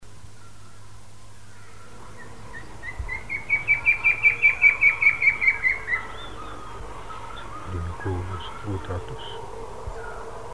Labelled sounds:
Cocoa Woodcreeper (Xiphorhynchus susurrans)
- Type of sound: Song
- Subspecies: nana
- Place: Reserva Los Besotes_Vereda Los Besotes (Cerro Los Besotes), municipio Valledupar, Cesar, Colombia
- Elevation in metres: 330
- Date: 2001-05-24 10:00